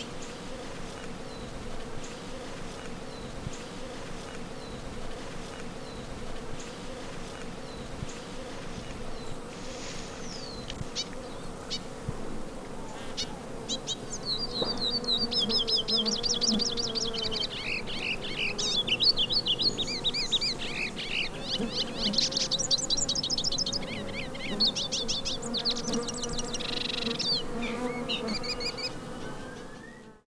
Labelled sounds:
Black-headed Siskin (Spinus notatus)
- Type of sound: song